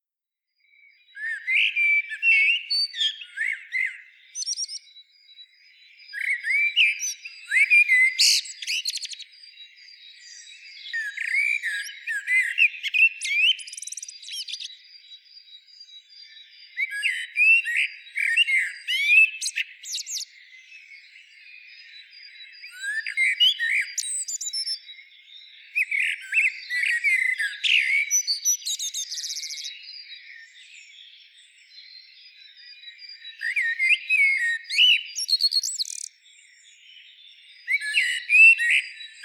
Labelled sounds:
Common Blackbird (Turdus merula)
- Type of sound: song
- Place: Essen-Werden, Ruhrgebiet, Nordrhein-Westfalen, Germany
- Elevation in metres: 60
- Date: 2016-04-09 06:08